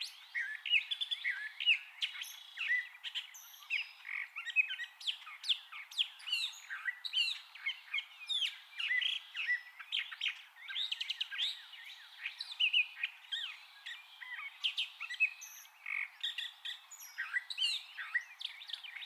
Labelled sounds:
Long-billed Thrasher (Toxostoma longirostre)